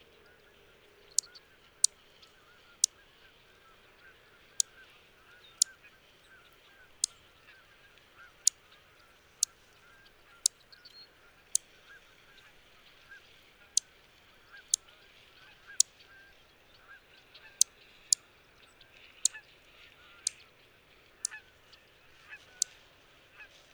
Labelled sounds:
Savannah Sparrow (Passerculus sandwichensis)
- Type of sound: call